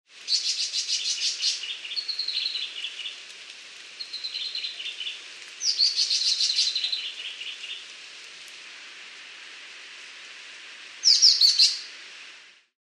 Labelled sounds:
Common Square-tailed Drongo (Dicrurus ludwigii)
- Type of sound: call
- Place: Magoebaskloof, Tzaneen, Limpopo, South Africa
- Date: 2013-02-05 11:00